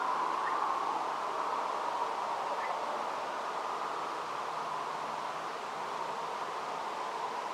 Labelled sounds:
Pied Avocet (Recurvirostra avosetta)
- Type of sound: flight call, nocturnal flight call
- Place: Hov, Uppsala, Uppsala län, Sweden
- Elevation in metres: 30
- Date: 2022-05-17 00:56
- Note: Same recording as XC724798. HPF once. Similar call; XC597930, XC505373, XC522545, XC727696, XC474439, XC584801